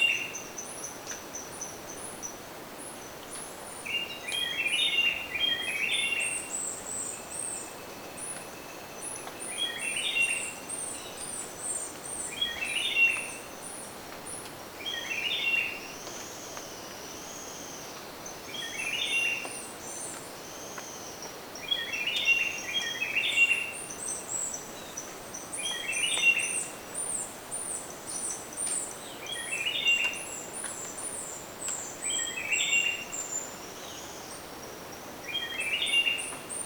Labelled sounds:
Grey-breasted Wood Wren (Henicorhina leucophrys)
- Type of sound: call